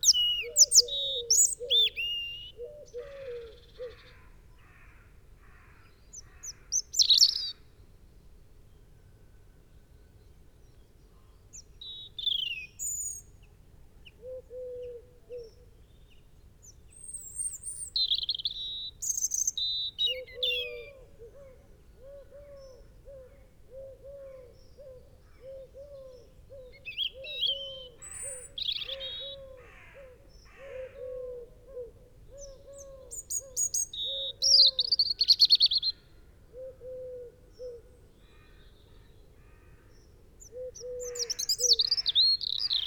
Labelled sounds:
European Robin (Erithacus rubecula)
- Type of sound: song